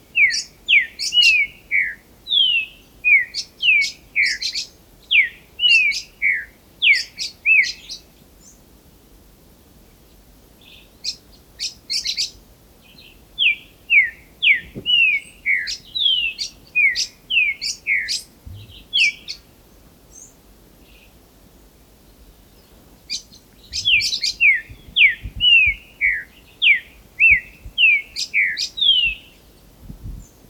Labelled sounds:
Green-winged Saltator (Saltator similis)
- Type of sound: song